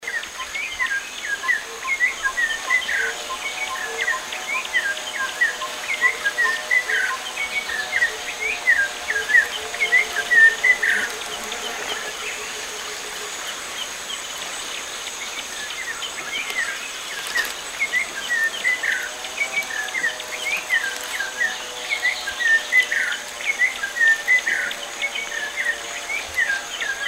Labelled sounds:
Snowy-crowned Robin-Chat (Cossypha niveicapilla)
- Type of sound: song
- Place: Mount Kupe, Nature Trail, Nyasoso, Cameroon
- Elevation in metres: 1300
- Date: 2012-03-31
- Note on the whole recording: In a banana plantation